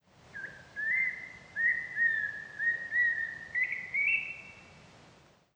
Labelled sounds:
Eurasian Pygmy Owl (Glaucidium passerinum)
- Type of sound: song, autumn song
- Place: Häggnäs, Vindeln Municipality, Västerbottens län, Sweden
- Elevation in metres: 130
- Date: 2021-10-11 18:00